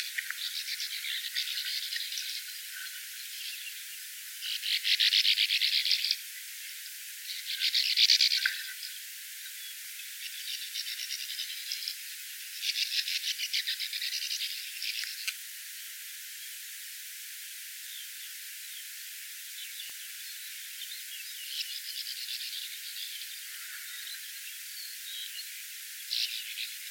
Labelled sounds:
Sand Martin (Riparia riparia)
- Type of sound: flight call
- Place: Highland, Scotland, United Kingdom
- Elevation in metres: 140
- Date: 2016-05-08 11:00